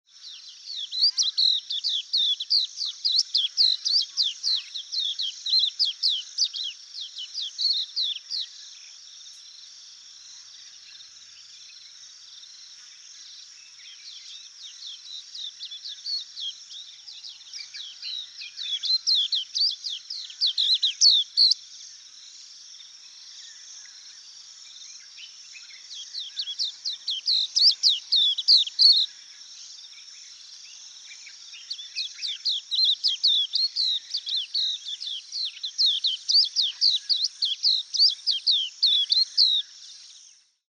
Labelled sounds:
Pale White-eye (Zosterops flavilateralis)